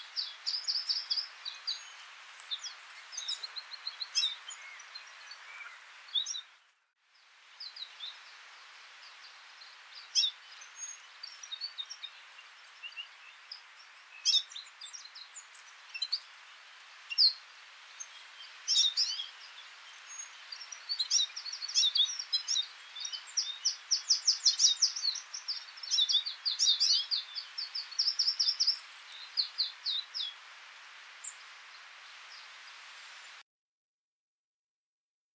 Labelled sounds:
Atlantic Canary (Serinus canaria)